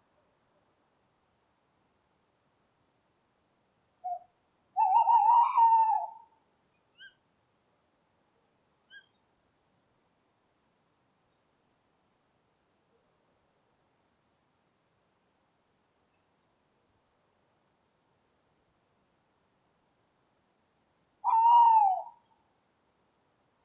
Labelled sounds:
Tawny Owl (Strix aluco)